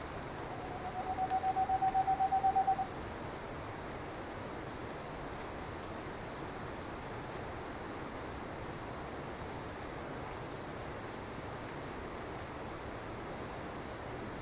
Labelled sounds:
Moustached Antpitta (Grallaria alleni)
- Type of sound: song
- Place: Otun Quimbaya, Pereira, Risaralda, Colombia
- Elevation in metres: 1943
- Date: 2011-02-14 08:24
- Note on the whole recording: After playback. Distance to mic. 8m, same individual